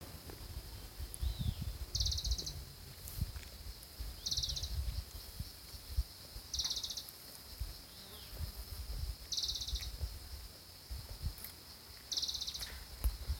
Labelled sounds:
Ultramarine Flycatcher (Ficedula superciliaris)
- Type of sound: song
- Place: Mukteshwar, Nainital, Uttarakhand, India
- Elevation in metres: 2300
- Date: 2018-04-20 13:00